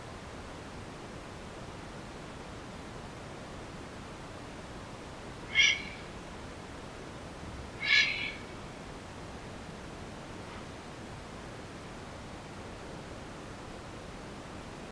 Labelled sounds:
Grey Heron (Ardea cinerea)
- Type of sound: nocturnal flight call
- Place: Great Britain (near Wimborne Minster), Dorset, England, United Kingdom
- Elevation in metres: 20
- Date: 2020-09-29 02:30